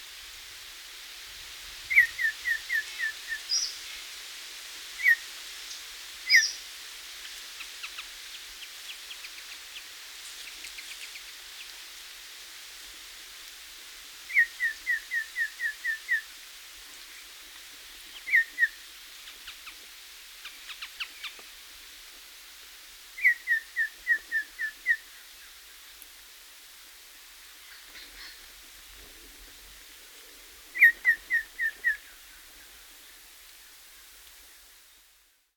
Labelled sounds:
White-naped Honeyeater (Melithreptus lunatus)